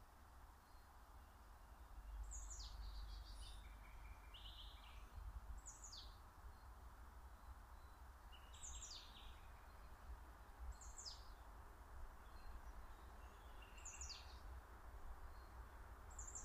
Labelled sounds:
Marsh Tit (Poecile palustris)
- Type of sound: call